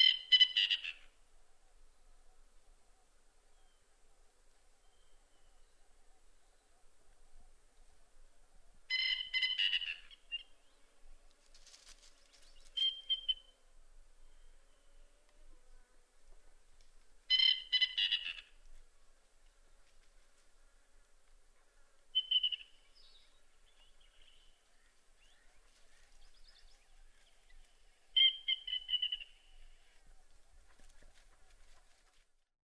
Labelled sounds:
White-throated Francolin (Campocolinus albogularis)
- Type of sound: song